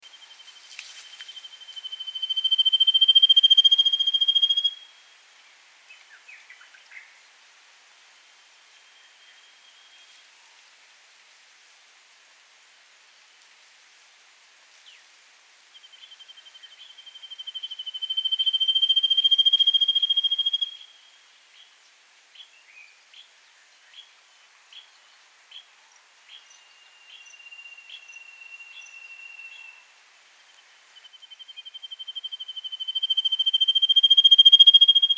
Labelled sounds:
Trilling Cisticola (Cisticola woosnami)
- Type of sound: song
- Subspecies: lufira
- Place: Malawi - Luwawa Forest Lodge area, Mzimba, Northern Region, Malawi
- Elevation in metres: 1600
- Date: 2015-11-28 15:41
- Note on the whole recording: Same bird as XC311657, XC311659